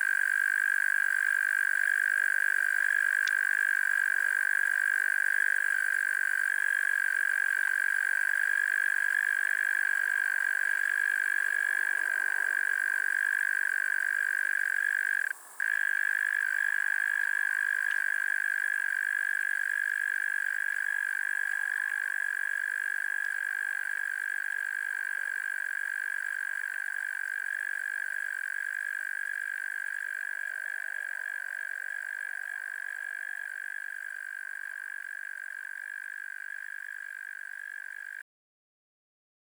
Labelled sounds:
European mole cricket (Gryllotalpa gryllotalpa)
- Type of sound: song